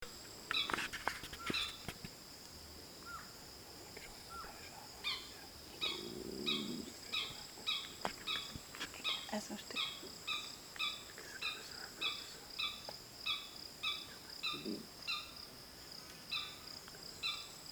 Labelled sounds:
Saffron-crested Tyrant-Manakin (Neopelma chrysocephalum)
- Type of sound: call
- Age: adult
- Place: Mitú - Mitú Cachivera, Colombia
- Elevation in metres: 100
- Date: 2018-01-03 07:00